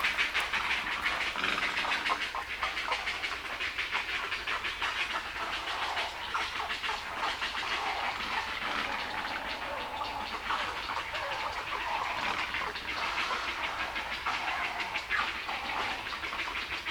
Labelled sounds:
Grey Heron (Ardea cinerea)